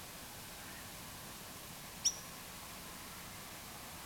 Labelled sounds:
Black Redstart (Phoenicurus ochruros)
- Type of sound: call, flight call, nocturnal flight call
- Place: Rochefort, Charente-Maritime, Nouvelle-Aquitaine, France
- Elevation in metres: 10
- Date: 2023-10-06 06:14